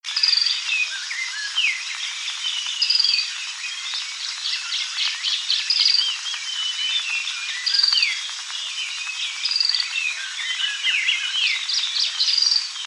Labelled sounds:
Bar-throated Apalis (Apalis thoracica)
- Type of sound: song
- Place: Chervemba-area_unspecified_meters, Ndundulu Forest, Udzungwa Mts, Tanzania
- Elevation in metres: 2130
- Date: 1991-12-01 05:53
- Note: Listen for the "chatter" around 4.5-5K - there are six sequences (beginning, at 3 sec, 6 sec, ca 8 sec, 9.7 and 11 sec)